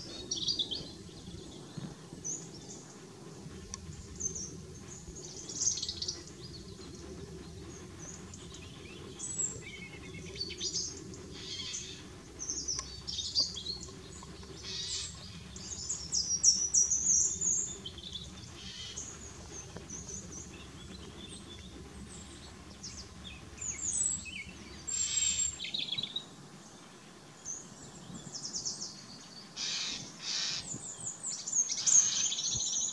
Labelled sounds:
European Robin (Erithacus rubecula)
- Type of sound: song